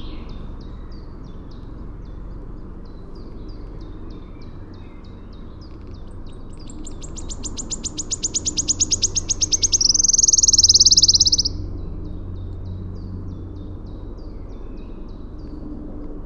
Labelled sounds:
Wood Warbler (Phylloscopus sibilatrix)
- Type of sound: song